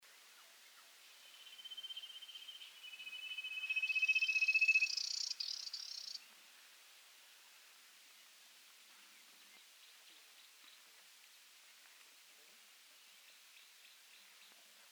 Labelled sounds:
Trilling Cisticola (Cisticola woosnami)
- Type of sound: song
- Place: Ishasha, Queen Elizabeth National Park, Uganda
- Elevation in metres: 1000
- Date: 2015-03-02 13:40